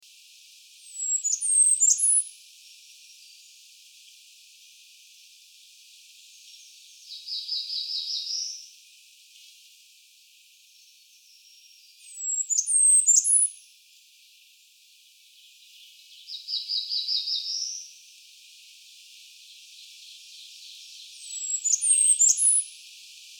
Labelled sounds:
Blackburnian Warbler (Setophaga fusca)
- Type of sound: song
- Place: Gunflint Trail, Cook Co., Minnesota, United States
- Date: 2007-06-12 09:20